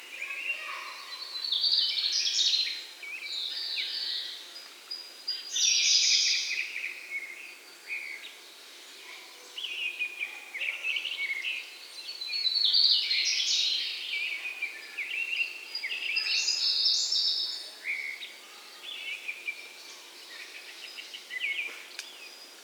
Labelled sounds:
Mugimaki Flycatcher (Ficedula mugimaki)
- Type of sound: song
- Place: Murino, Slyudyansky District, Irkutskaya oblast', Russian Federation
- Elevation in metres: 460
- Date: 2019-06-19 14:00